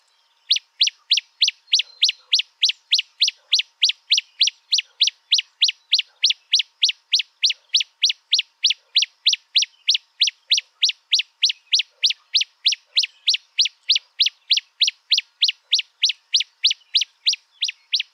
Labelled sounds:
Common Tailorbird (Orthotomus sutorius)
- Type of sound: song
- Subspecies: longicauda
- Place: She Shan, Lam Tsuen, Hong Kong, China
- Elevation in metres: 80
- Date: 2020-04-20 08:30
- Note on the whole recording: Open country of abandoned farmland, active agriculture, village. 8dB NR 24dB 1kHz